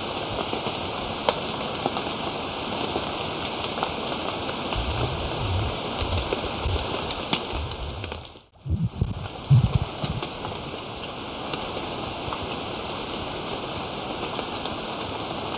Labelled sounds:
Andean Laniisoma (Laniisoma buckleyi)
- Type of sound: song